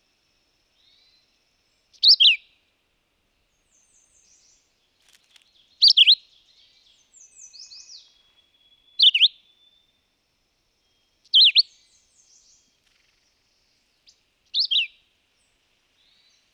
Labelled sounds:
Philadelphia Vireo (Vireo philadelphicus)
- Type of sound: song